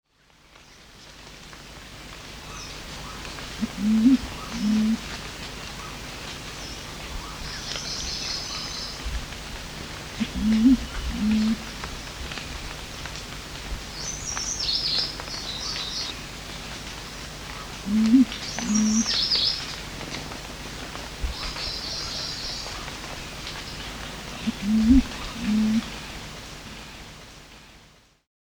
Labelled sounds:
Mountain Imperial Pigeon (Ducula badia)
- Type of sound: song
- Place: Mount Lang Bian, Vietnam
- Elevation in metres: 2000